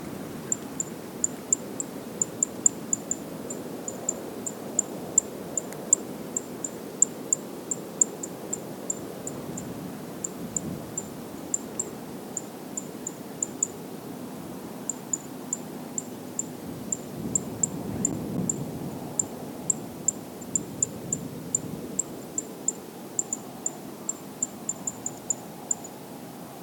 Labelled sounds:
Bell's Sparrow (Artemisiospiza belli)
- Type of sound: call
- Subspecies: canescens
- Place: Ft. Tejon Road between Bob's Gap Road and 175th East, Los Angeles County, California, United States
- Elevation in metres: 1100
- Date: 2021-01-09 13:43